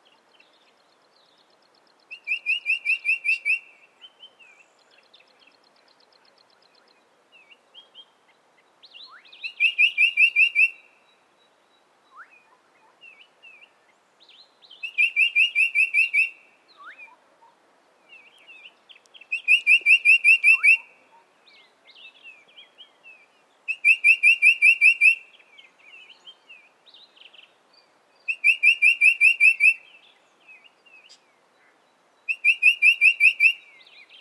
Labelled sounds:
Olive Bushshrike (Chlorophoneus olivaceus)
- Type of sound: call